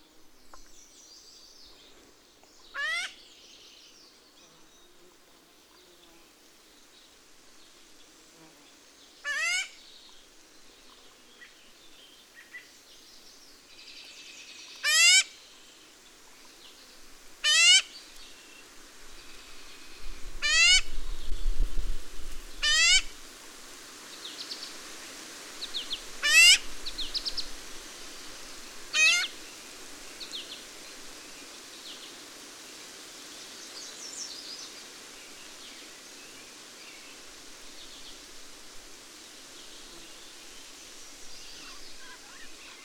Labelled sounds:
Black-billed Magpie (Pica hudsonia)
- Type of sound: call